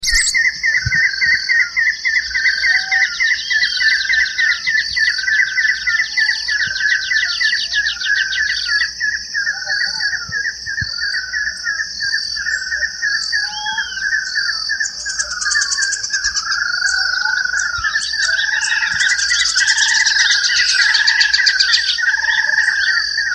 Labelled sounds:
Ash-throated Crake (Porzana albicollis)
- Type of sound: song
- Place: Reserva Ecológica de Guapiaçu, RJ, Brazil
- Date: 2006-06-27 10:00